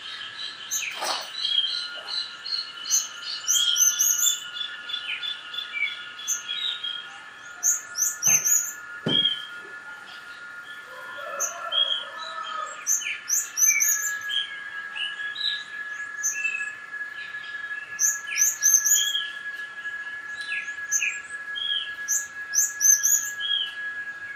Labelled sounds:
Crowned Slaty Flycatcher (Griseotyrannus aurantioatrocristatus)
- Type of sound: song